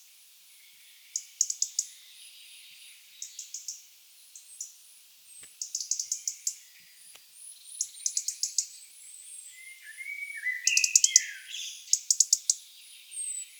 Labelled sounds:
European Robin (Erithacus rubecula)
- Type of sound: alarm call